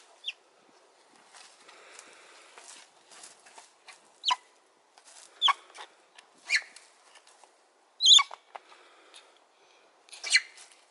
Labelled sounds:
Golden Eagle (Aquila chrysaetos)
- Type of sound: call
- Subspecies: japonica
- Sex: female
- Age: adult
- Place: Morioka Zoological Park ZOOMO, Morioka City, Iwate Prefecture, Japan
- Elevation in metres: 260
- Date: 2022-04-09